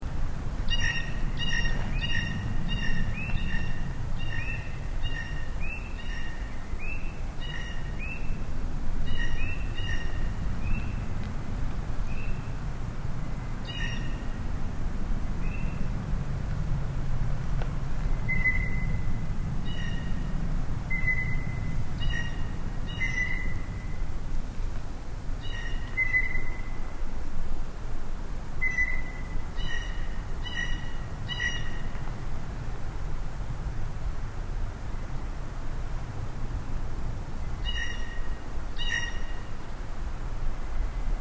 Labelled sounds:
Blue Jay (Cyanocitta cristata)
- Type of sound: call, queedle call, song
- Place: Boston Hollow Road, Ashford, Windham County, Connecticut, United States
- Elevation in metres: 220
- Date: 2014-04-25 08:30
- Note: Natural sound, a small group of birds moving through treetops in mixed hemlock-oak forest